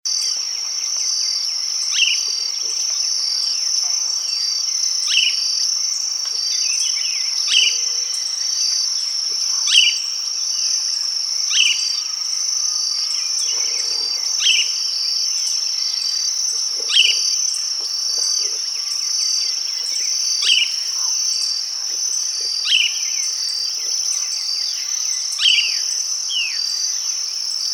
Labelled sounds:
Boat-billed Flycatcher (Megarynchus pitangua)
- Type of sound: dawn song
- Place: Portillo, S of Iberia, Madre de Dios, Peru
- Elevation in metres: 300
- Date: 2011-11-19 05:00
- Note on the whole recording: Song from unseen bird (same as in XC91658) across grassy field from where I'm standing. A dawn song, but not including all elements of 'complete' dawn song. Bird not seen